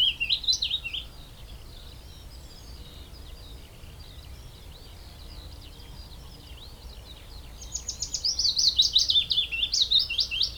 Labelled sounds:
Willow Warbler (Phylloscopus trochilus)
- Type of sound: song